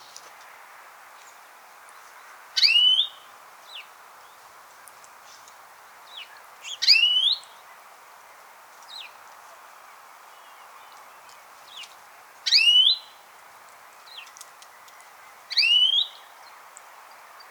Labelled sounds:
European Greenfinch (Chloris chloris)
- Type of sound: call
- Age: adult
- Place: Straumsbukta SNI, Norway
- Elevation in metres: 10
- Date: 2021-04-25 06:00